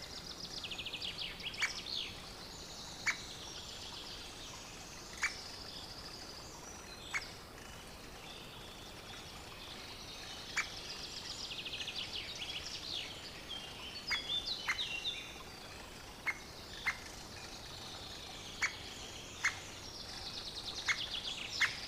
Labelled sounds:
Eurasian Three-toed Woodpecker (Picoides tridactylus)